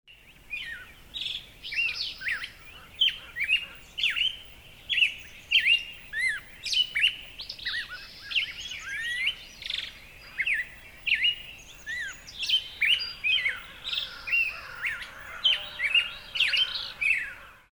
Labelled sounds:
Black-headed Grosbeak (Pheucticus melanocephalus)
- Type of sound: song
- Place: NE Union Hill Rd, King Co., WA, United States
- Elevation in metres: 207
- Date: 2009-06-14 7:15